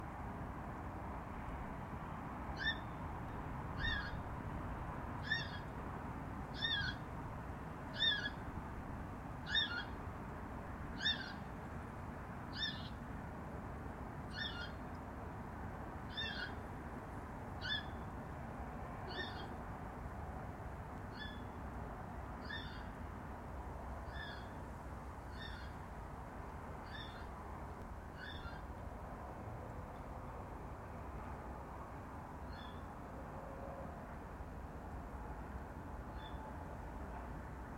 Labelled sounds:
Greater White-fronted Goose (Anser albifrons)
- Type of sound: nocturnal flight call
- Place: Jarrow, County Durham, Great Britain, United Kingdom
- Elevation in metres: 30
- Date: 2022-01-11 22:02